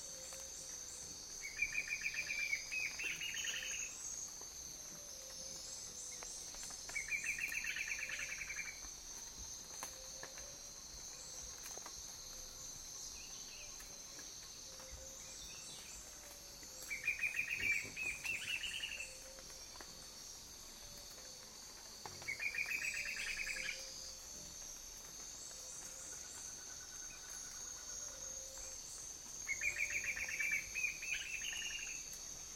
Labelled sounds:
Dusky Antbird (Cercomacroides tyrannina)
- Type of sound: song